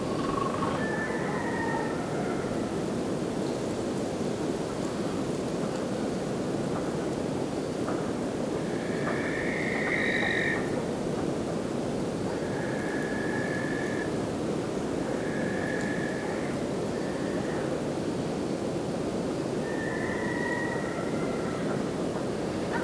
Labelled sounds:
Western Barn Owl (Tyto alba)